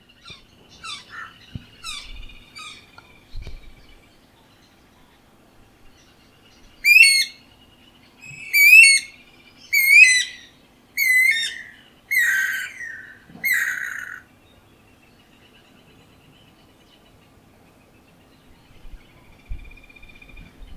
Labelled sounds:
Guira Cuckoo (Guira guira)
- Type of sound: song
- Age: adult
- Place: Reserva do Setor Sítio de Recreio Caraíbas-Goiânia, Goiás, Brazil
- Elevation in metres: 750
- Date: 2021-03-03 15:45